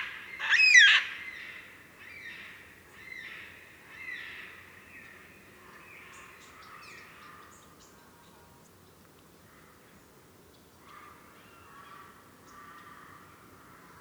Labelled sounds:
Yellow-tailed Black Cockatoo (Zanda funerea)
- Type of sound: call